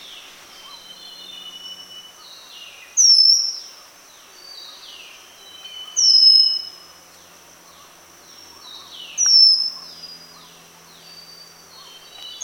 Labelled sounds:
White-crowned Forktail (Enicurus leschenaulti)
- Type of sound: call